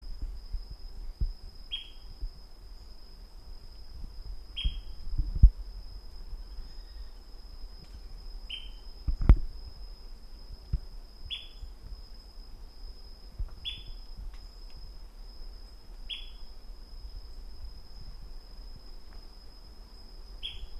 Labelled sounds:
Pale-edged Flycatcher (Myiarchus cephalotes)
- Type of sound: call
- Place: Peroles, La Esperanza, Yambrasbamba district, Amazonas, Peru
- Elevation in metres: 1900
- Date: 2008-08-20